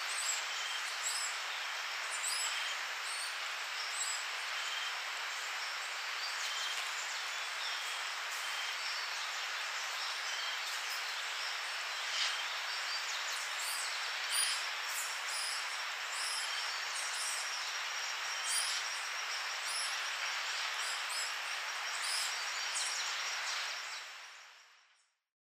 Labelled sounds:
Slaty-capped Flycatcher (Leptopogon superciliaris)